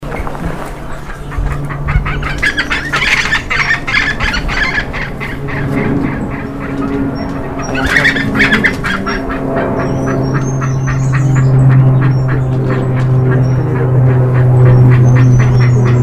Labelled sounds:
Andean Guan (Penelope montagnii)
- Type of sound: song
- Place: Colombia Aurora Alta_Bogota, Colombia
- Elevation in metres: 2500
- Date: 2008-12-20 08:00